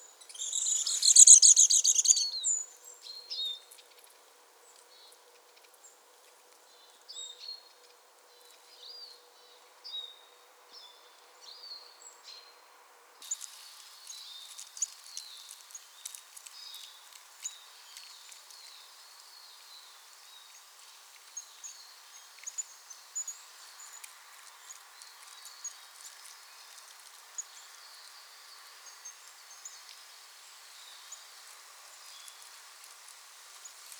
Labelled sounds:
Eurasian Treecreeper (Certhia familiaris)
- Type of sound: alarm call, call, flight call, aggression call, feeding call
- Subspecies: familiaris
- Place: Gmina Hańsk (near Wojciechów), włodawski, lubelskie, Poland
- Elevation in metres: 160
- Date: 2019-03-20 09:00